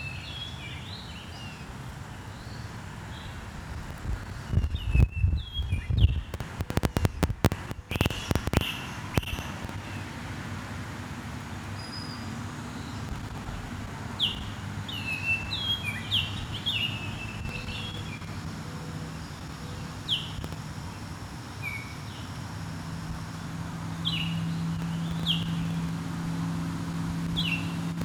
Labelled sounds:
Baltimore Oriole (Icterus galbula)